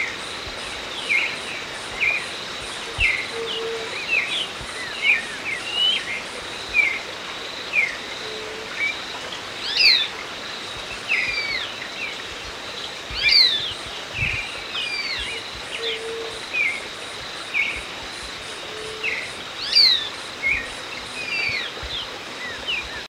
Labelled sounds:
Maranon Spinetail (Synallaxis maranonica)
- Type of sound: call